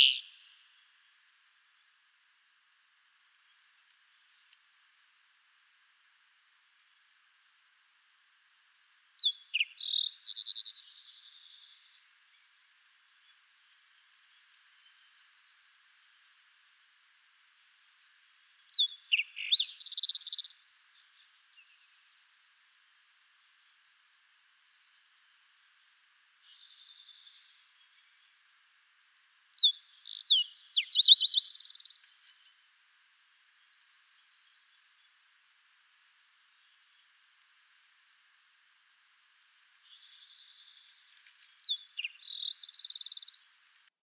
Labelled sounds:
Green-tailed Towhee (Pipilo chlorurus)
- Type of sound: song